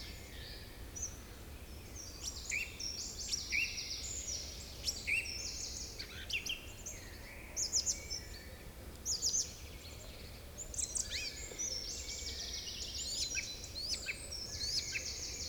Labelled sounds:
Song Thrush (Turdus philomelos)
- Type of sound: song